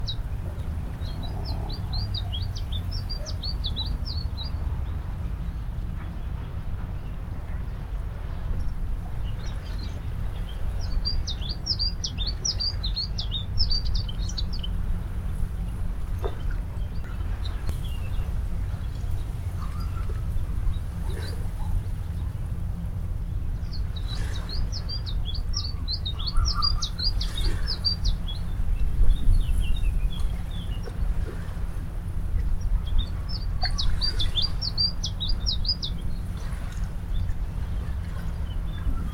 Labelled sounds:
Common Chiffchaff (Phylloscopus collybita)
- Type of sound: song
- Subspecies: tristis
- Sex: male
- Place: Nago-torbole, Provincia autonoma di Trento, Trentino-Alto Adige, Italy
- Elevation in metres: 60
- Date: 2022-04-16 10:15